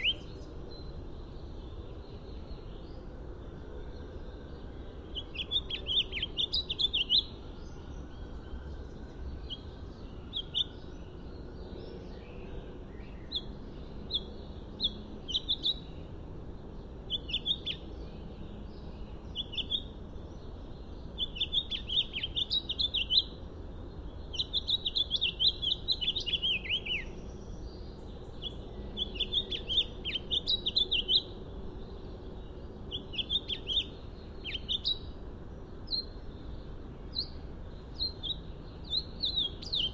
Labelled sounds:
House Finch (Haemorhous mexicanus)
- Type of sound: song